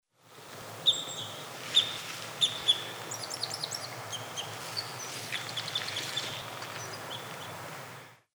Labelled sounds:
Parrot Crossbill (Loxia pytyopsittacus)
- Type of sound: flight call, song
- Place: Gysinge area, Sweden
- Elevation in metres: 50
- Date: 2012-03-18 07:15